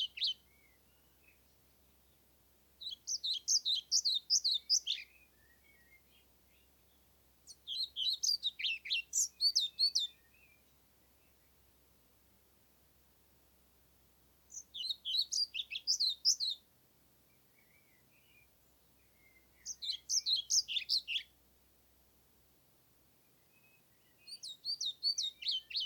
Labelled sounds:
European Pied Flycatcher (Ficedula hypoleuca)
- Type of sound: song